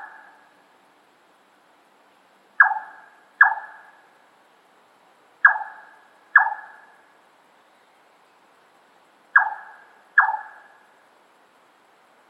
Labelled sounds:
Large-tailed Nightjar (Caprimulgus macrurus)
- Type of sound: song